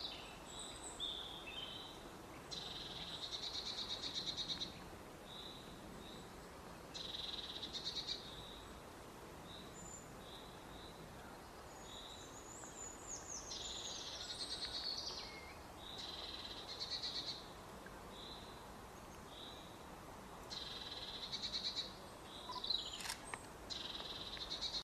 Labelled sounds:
Eurasian Blue Tit (Cyanistes caeruleus)
- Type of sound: alarm call